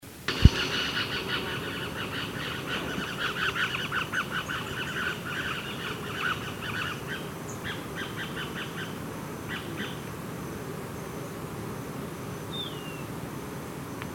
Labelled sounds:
White-breasted Parakeet (Pyrrhura albipectus)
- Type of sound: flight call
- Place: Zamora-Chinchipe: Chinapinza at 1700 m, Ecuador
- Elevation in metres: 1700
- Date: 1990-09-18